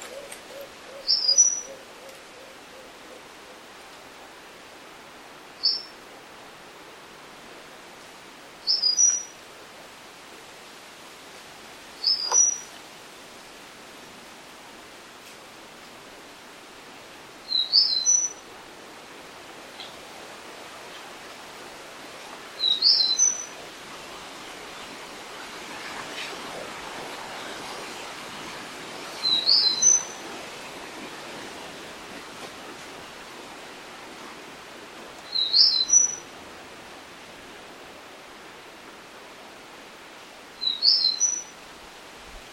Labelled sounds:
Banda Myzomela (Myzomela boiei)
- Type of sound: song